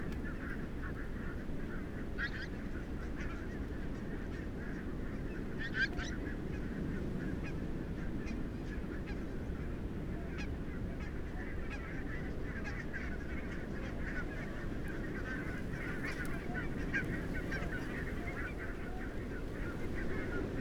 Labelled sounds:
Pink-footed Goose (Anser brachyrhynchus)
- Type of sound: call, flight call
- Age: adult
- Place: Ruthwell, Dumfries and Galloway, Scotland, United Kingdom
- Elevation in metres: 10
- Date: 2022-01-29 08:10
- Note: Pink-footed geese call ... dpa 4060s in parabolic to MixPre3 ... not edited ... background noise